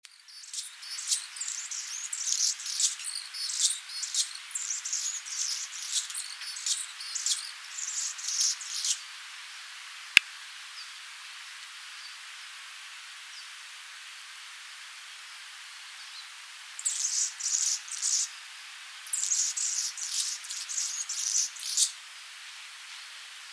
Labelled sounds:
Anna's Hummingbird (Calypte anna)
- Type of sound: song
- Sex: male
- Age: adult
- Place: 2310 North Wygant Street, North Portland, Multnomah County, Oregon, United States
- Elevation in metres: 60
- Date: 2019-08-17 06:38